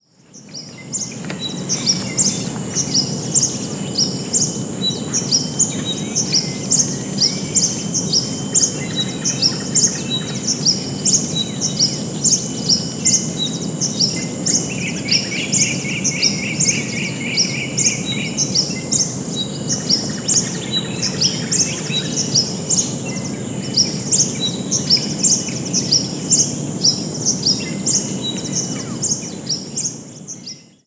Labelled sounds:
Van Hasselt's Sunbird (Leptocoma brasiliana)
- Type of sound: song
- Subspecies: brasiliana
- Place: Central Catchment Nature Reserve, Singapore
- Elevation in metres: 60
- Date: 2015-05-18 09:30